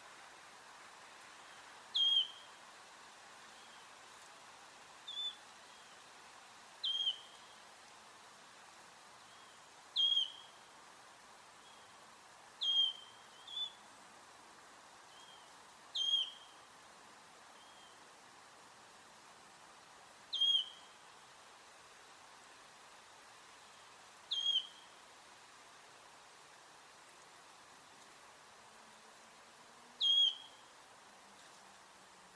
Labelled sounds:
Wood Warbler (Phylloscopus sibilatrix)
- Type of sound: call